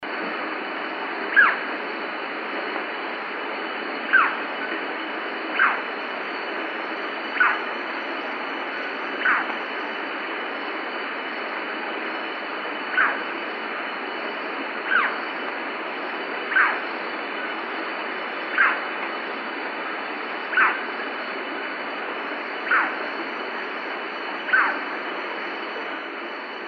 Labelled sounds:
Blyth's Frogmouth (Batrachostomus affinis)
- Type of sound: call
- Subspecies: affinis
- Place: Kubah National Park, nr Park HQ, Sarawak, Malaysia
- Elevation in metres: 180
- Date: 2014-02-16 04:36
- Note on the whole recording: Spontaneous calling for a short period, but not heard again or seen despite trying playback. Presumed to be this species which would appear to be the only frogmouth recorded at this site